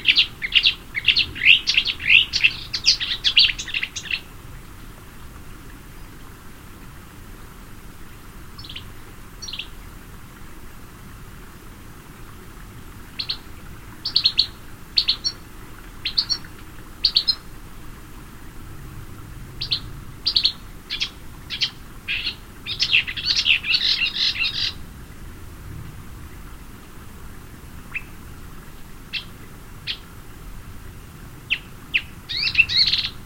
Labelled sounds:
Marsh Warbler (Acrocephalus palustris)
- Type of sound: song